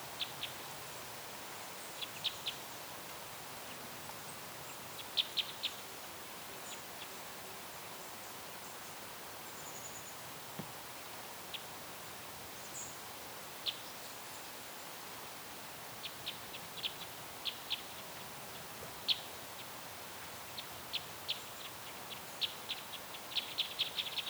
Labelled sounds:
Red Crossbill (Loxia curvirostra)